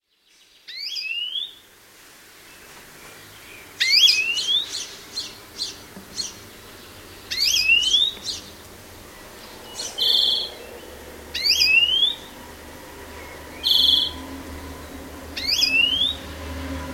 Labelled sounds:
European Greenfinch (Chloris chloris)
- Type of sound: song
- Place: Moirans, France
- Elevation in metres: 220
- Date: 2007-11-06 11:00